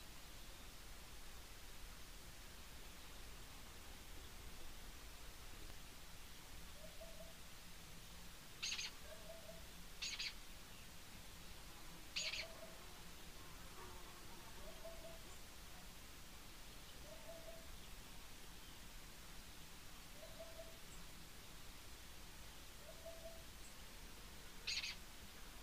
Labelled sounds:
Lesser Kestrel (Falco naumanni)